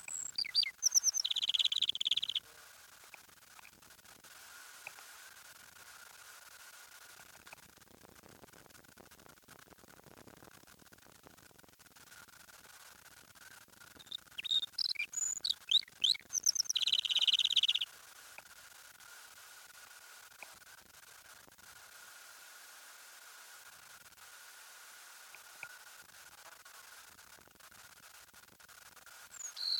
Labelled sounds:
Lark Sparrow (Chondestes grammacus)
- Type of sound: song